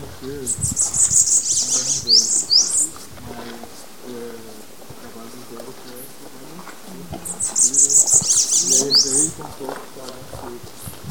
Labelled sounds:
Bananaquit (Coereba flaveola)
- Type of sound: song
- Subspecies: chloropyga
- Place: Botumirim, Minas Gerais, Brazil
- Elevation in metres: 950
- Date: 2018-08-10 08:30